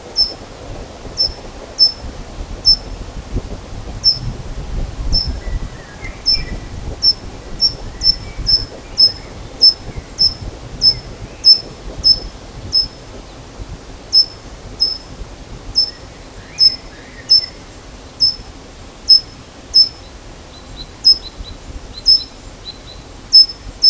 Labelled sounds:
Short-toed Treecreeper (Certhia brachydactyla)
- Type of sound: call